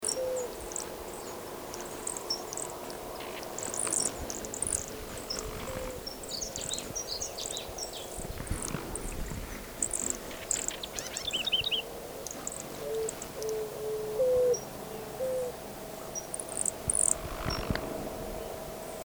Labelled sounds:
Chilean Woodstar (Eulidia yarrellii)
- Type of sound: call
- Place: Camarones, Arica, Región de Tarapacá, Chile
- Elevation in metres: 110
- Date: 2015-09-28 10:30